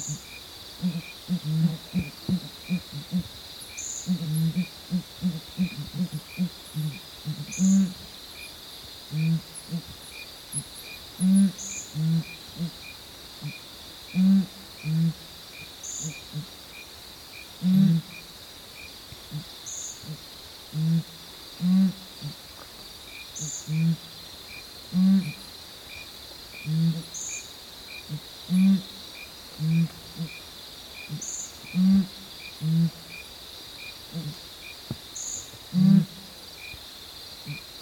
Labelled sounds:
Pel's Fishing Owl (Scotopelia peli)
- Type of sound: duet